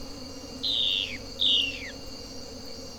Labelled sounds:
Plain-crested Elaenia (Elaenia cristata)
- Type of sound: call
- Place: 16 km West of Guayaramerin, Beni, Bolivia
- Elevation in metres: 16
- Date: 2005-12-11